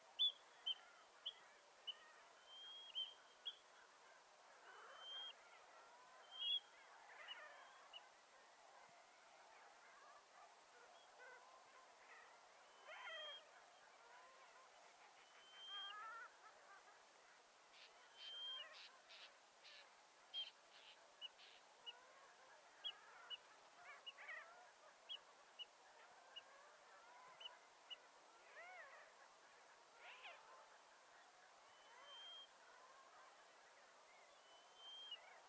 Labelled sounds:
Black-bellied Storm Petrel (Fregetta tropica)
- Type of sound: song